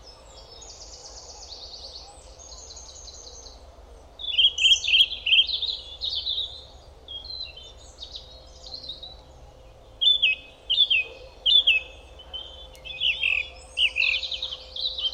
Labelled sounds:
Song Thrush (Turdus philomelos)
- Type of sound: song